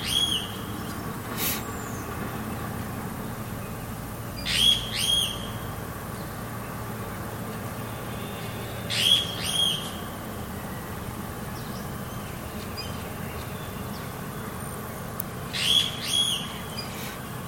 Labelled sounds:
Slaty-headed Parakeet (Psittacula himalayana)
- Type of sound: song